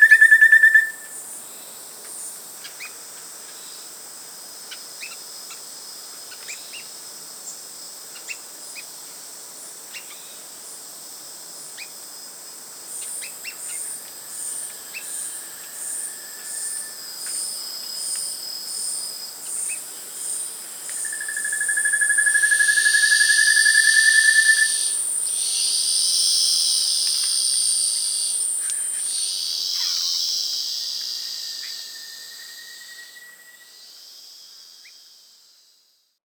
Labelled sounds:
Black-headed Antthrush (Formicarius nigricapillus)
- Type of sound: song